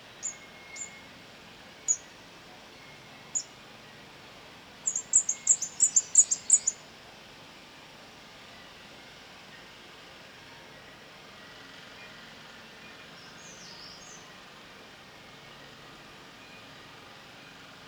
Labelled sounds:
Fire-breasted Flowerpecker (Dicaeum ignipectus)